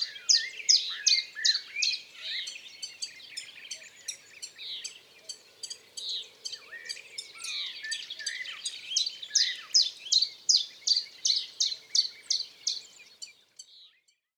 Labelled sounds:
Common Chiffchaff (Phylloscopus collybita)
- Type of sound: song